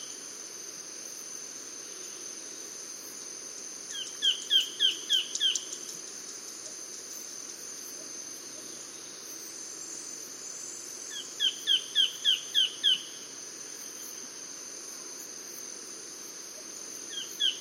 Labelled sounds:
Talaud Kingfisher (Todiramphus enigma)
- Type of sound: song